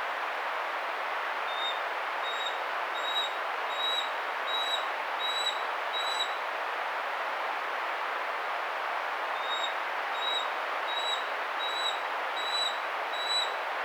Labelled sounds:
Harris's Hawk (Parabuteo unicinctus)